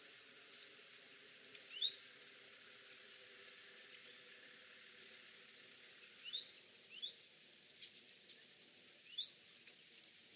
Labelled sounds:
Great Tit (Parus major)